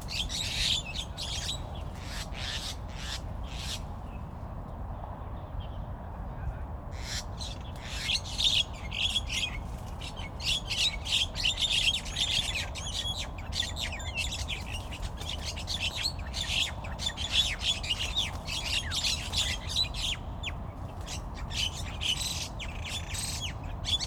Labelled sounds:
Vinous-breasted Starling (Acridotheres burmannicus)